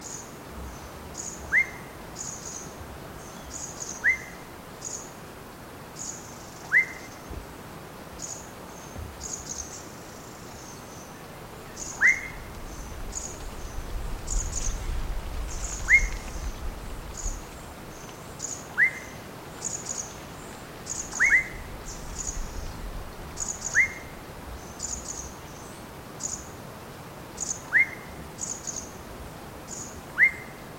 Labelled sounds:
Whiskered Wren (Pheugopedius mystacalis)
- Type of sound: call
- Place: Soatá, Alto Onzaga, Santander, Colombia
- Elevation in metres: 2500
- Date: 2005-10-02 8:50
- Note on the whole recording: Reclamo cantando desde un chuscal